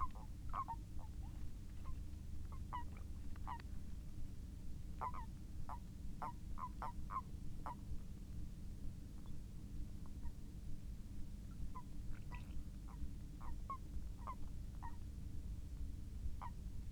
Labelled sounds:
Common Toad (Bufo bufo)
- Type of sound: advertisement call